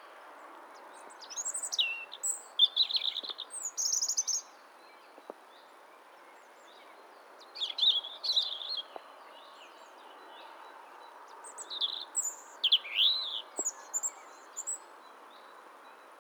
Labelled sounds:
European Robin (Erithacus rubecula)
- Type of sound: song